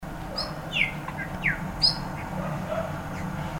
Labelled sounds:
Olivaceous Saltator (Saltator olivascens)
- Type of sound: song
- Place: Humedal Jaboque, ciudad de Bogota, Colombia
- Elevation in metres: 2000
- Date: 2011-03-02 08:00